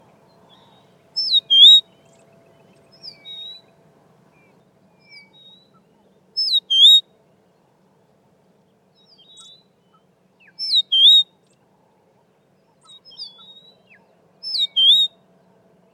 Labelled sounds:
Rufous-naped Lark (Mirafra africana)
- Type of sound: song
- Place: Makana Local Municipality (near Makhanda), Western District, Eastern Cape, South Africa
- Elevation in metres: 600
- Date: 2022-04-22 08:30